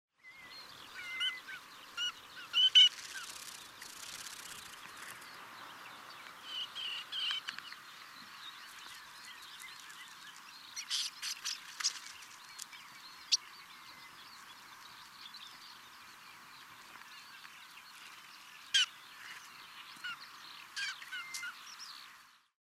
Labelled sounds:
Rufous-necked Snowfinch (Pyrgilauda ruficollis)